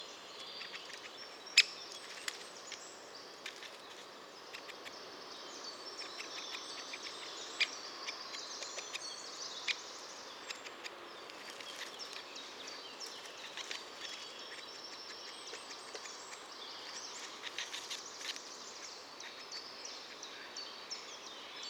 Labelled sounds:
Great Spotted Woodpecker (Dendrocopos major)
- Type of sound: alarm call, call, flight call, interaction calls, rattles
- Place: Ville-d'Avray, Hauts-de-Seine, Île-de-France, France
- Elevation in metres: 130
- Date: 2020-03-20 06:30